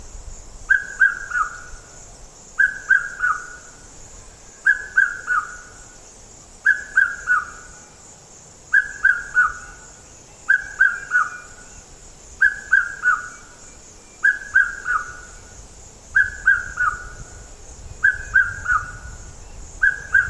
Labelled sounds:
Red-chested Cuckoo (Cuculus solitarius)
- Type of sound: song
- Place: Xanadu Farm, Lusaka, Zambia
- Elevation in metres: 1300
- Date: 2014-12-24 14:30